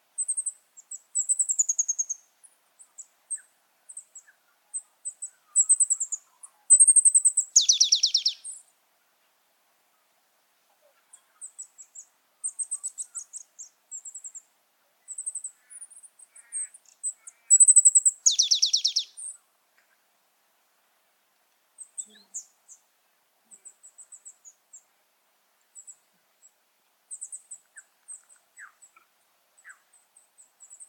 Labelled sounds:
Striated Grasswren (Amytornis striatus)
- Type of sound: song